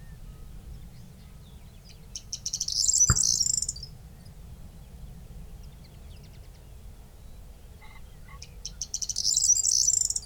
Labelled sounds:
Corn Bunting (Emberiza calandra)
- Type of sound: song